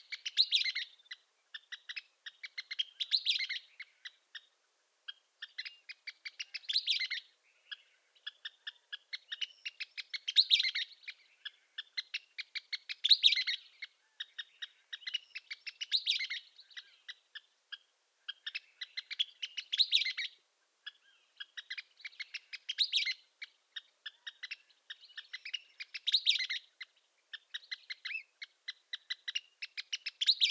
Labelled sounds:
Western Kingbird (Tyrannus verticalis)
- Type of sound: dawn song